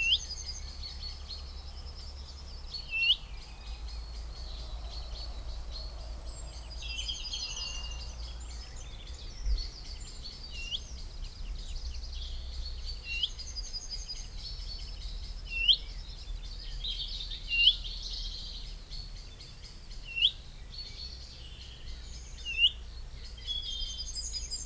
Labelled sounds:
Willow Warbler (Phylloscopus trochilus)